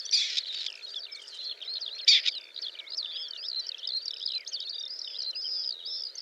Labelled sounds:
Grey Partridge (Perdix perdix)
- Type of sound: song
- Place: Villepreux, Yvelines, Île-de-France, France
- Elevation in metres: 80
- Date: 2020-03-27 05:00